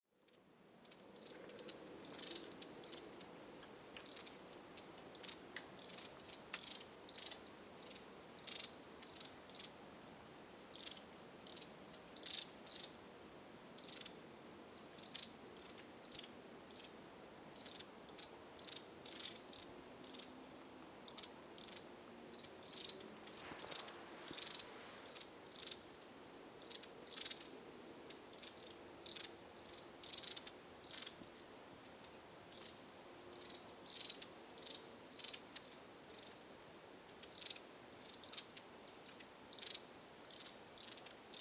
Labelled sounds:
Long-tailed Tit (Aegithalos caudatus)
- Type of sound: call
- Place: Naturpark Stromberg-Heuchelberg, Baden-Württemberg, Germany
- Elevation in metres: 420
- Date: 2015-11-11
- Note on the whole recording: Cut 1 of 2. Mixed forest. Late afternoon